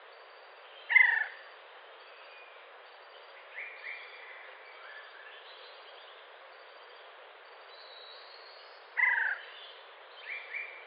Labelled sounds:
Malayan Banded Pitta (Hydrornis irena)
- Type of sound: call
- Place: Sri Phang-nga National Park, Khuraburi, Thailand
- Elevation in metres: 360
- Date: 2015-02-03 07:00